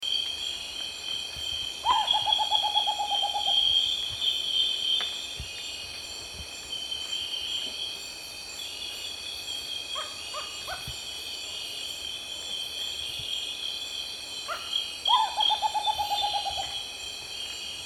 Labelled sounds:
Rufous Potoo (Nyctibius bracteatus)
- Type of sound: song
- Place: Novo Airão, Amazonas, Brazil
- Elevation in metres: 70
- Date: 2020-09-11 18:30